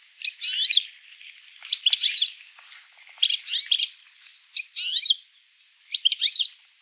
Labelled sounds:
European Goldfinch (Carduelis carduelis)
- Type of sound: call
- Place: Vauvert, Gard, Languedoc-Roussillon, France
- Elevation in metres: 0
- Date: 2017-04-07 06:00